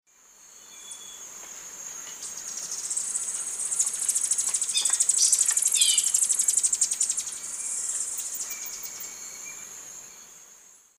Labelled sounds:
Rufous-throated Tanager (Ixothraupis rufigula)
- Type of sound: song?
- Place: Esmeraldas: Playa de Oro, foothill zone ca. 7 km E of village, Río Santiago, Ecuador
- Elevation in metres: 450
- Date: 1997-06-22